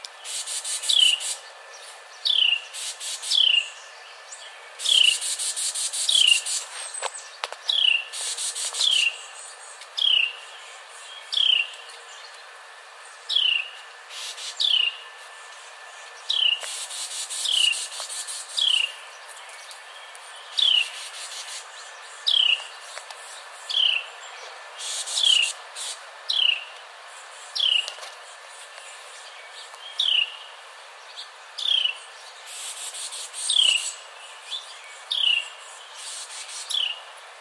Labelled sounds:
Carolina Wren (Thryothorus ludovicianus)
- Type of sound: alarm call